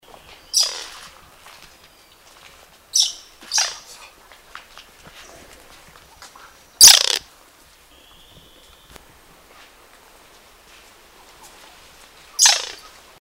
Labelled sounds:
Blue Coua (Coua caerulea)
- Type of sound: alarm call
- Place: Andasibe, Perinet, Toamasina, Madagascar
- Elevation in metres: 950
- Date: 2013-11-17 09:30